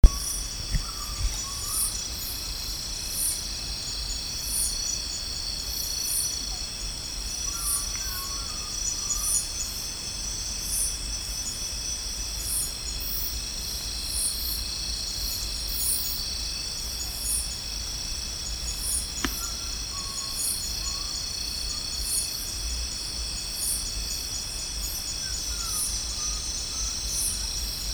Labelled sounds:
Oriental Bay Owl (Phodilus badius)
- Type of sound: song
- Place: บ้านลุงสินบ่อนกแก่งกระจาน (near Huai Mae Priang), Kaeng Krachan District, Phetchaburi, Thailand
- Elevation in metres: 160
- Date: 2019-01-08 07:30